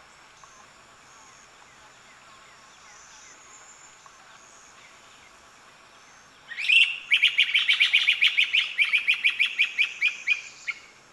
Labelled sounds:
Great Crested Flycatcher (Myiarchus crinitus)
- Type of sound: call